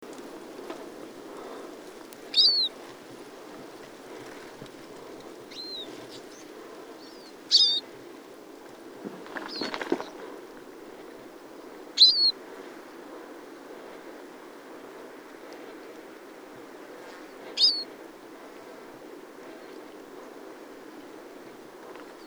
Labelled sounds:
Andean Siskin (Spinus spinescens)
- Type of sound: call
- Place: Rangel, Mérida, Venezuela
- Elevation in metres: 3500
- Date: 2009-02-15 08:00